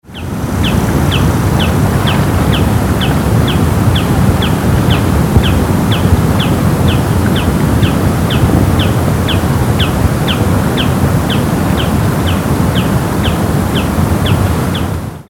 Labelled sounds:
Ampay Tapaculo (Scytalopus whitneyi)
- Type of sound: song
- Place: Apurímac: Cerro Turronmocco, Peru
- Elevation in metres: 3500
- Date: 1987-03-18
- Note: Same individual as first 62 s in XC436055 and last 34 s of XC436057. Semi-humid shrubbery. Tape reference: 1987 IIIA 412-425 (Scyamp04)